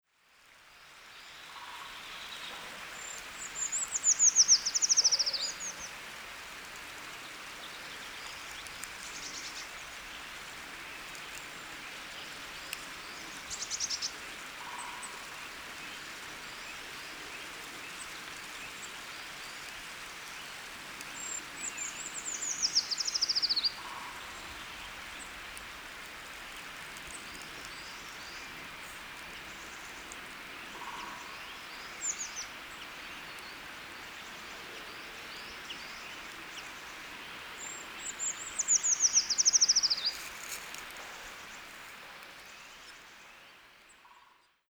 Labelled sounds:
Eurasian Treecreeper (Certhia familiaris)
- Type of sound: song
- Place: Naturpark Stromberg-Heuchelberg, Baden-Württemberg, Germany
- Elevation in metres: 360
- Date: 2015-03-09
- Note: Morning in deciduous forest